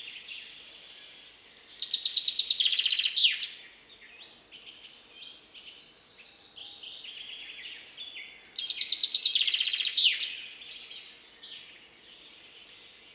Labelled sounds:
Common Chaffinch (Fringilla coelebs)
- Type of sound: song